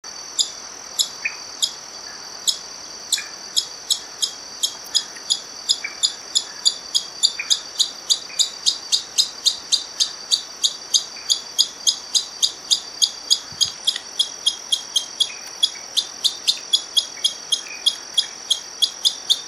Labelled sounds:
Mottle-cheeked Tyrannulet (Phylloscartes ventralis)
- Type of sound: song
- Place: Pousada Caminhos do Caracol, Canela, Rio Grande do Sul, Brazil
- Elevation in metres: 700
- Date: 2018-03-09 10:09